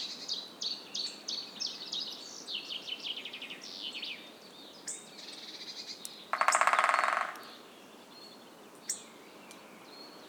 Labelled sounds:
Great Spotted Woodpecker (Dendrocopos major)
- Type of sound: drumming